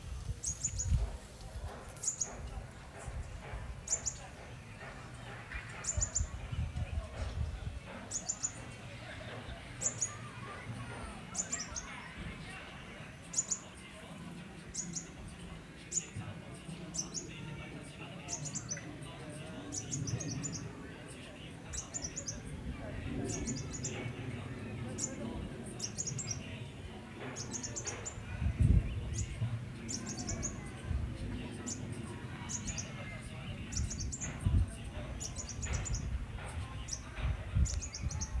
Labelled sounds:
Crimson Sunbird (Aethopyga siparaja)
- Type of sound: call, song
- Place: Plum Lake, Puer, Yunnan, China
- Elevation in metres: 1400
- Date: 2023-12-15 16:30